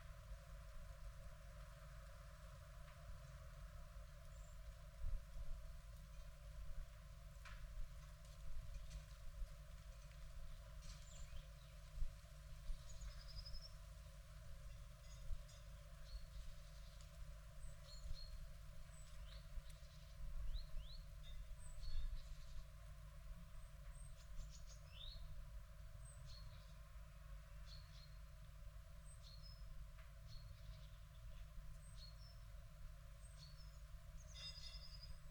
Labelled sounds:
Eurasian Blue Tit (Cyanistes caeruleus)